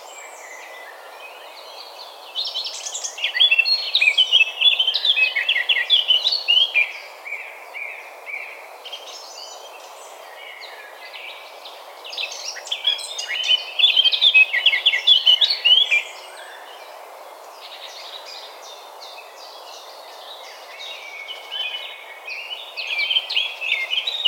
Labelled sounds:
Eurasian Blackcap (Sylvia atricapilla)
- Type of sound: song